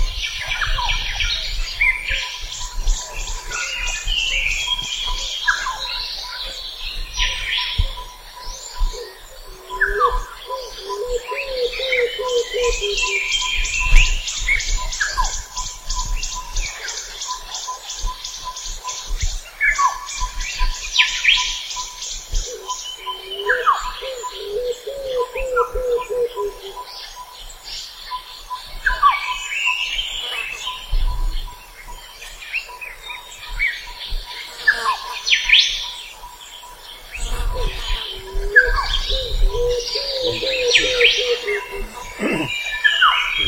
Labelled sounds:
Eastern Bronze-naped Pigeon (Columba delegorguei)
- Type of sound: song